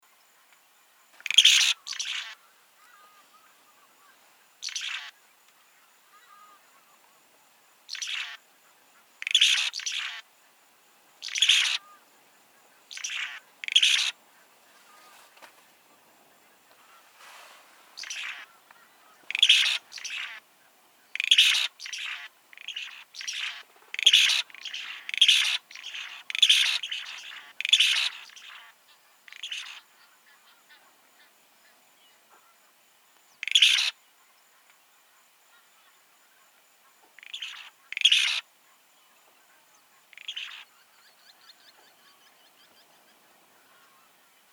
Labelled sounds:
Long-tailed Fiscal (Lanius cabanisi)
- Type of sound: call
- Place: Lake Manyara NP various locations, Babati, Arusha Region, Tanzania
- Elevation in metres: 1000
- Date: 2017-11-01 06:59